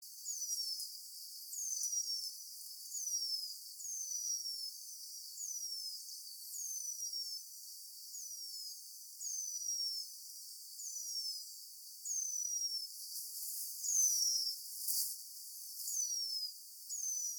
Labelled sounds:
Eurasian Penduline Tit (Remiz pendulinus)
- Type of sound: call
- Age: juvenile
- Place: Alatyr, Russian Federation
- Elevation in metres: 80
- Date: 2014-06-19 20:00